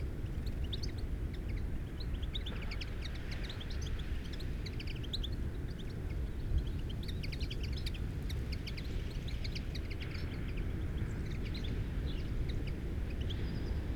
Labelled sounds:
European Goldfinch (Carduelis carduelis)
- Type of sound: call, flight call
- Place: Amble, Northumberland, England, United Kingdom
- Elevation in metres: 0
- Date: 2017-09-26 09:10
- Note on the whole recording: Goldfinch calls ... not filtered ... parabolic ... background noise ... goldfinch flock